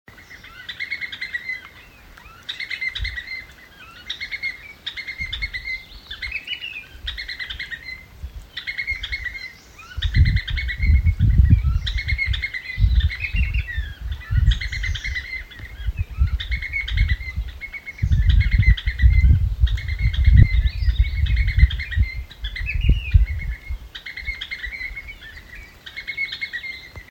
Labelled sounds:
Collared Grosbeak (Mycerobas affinis)
- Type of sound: duet
- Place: Dungdungneysa, Wangdue Phodrang, Bhutan
- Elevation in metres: 3200
- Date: 2021-05-12 11:00